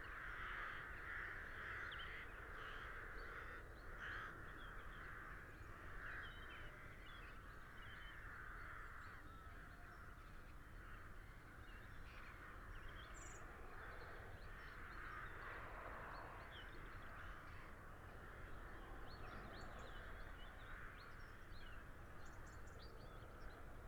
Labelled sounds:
Rook (Corvus frugilegus)